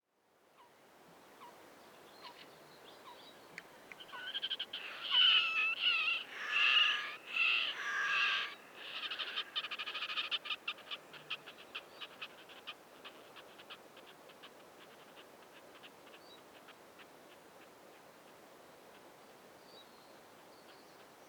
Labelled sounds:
Red-necked Grebe (Podiceps grisegena)
- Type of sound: song
- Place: Saadjärve Yacht Club Holiday Resort (near Tabivere), Tartu, Tartu maakond, Estonia
- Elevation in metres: 60
- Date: 2023-04-25 02:00